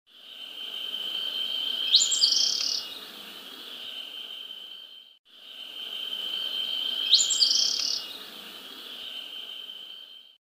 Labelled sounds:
Yellow-bellied Chat-Tyrant (Silvicultrix diadema)
- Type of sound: song
- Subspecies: gratiosa
- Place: Pichincha: Tandayapa ridge 3 km SSW Tandayapa, Ecuador
- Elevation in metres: 2300
- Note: Moore et al. 2013: Bird Sounds of Ecuador DVD. Edited and looped once